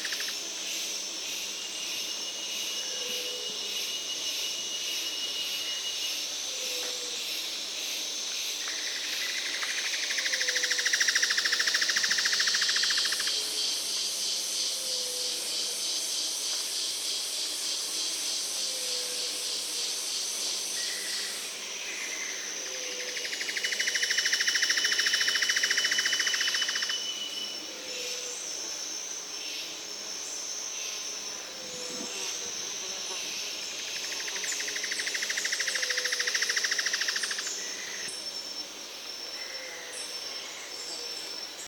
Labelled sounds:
Alagoas Foliage-gleaner (Philydor novaesi)
- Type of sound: rattle